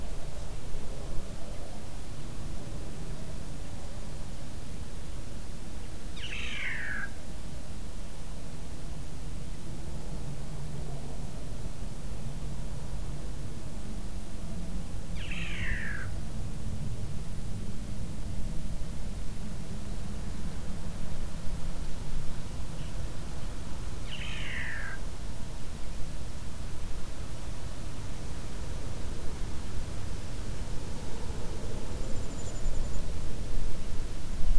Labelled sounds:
Black-faced Cuckooshrike (Coracina novaehollandiae)
- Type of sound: call
- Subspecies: melanops
- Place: Honeymoon Range, Barkly Shire, Northern Territory, Australia
- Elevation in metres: 380
- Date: 2017-05-27 07:59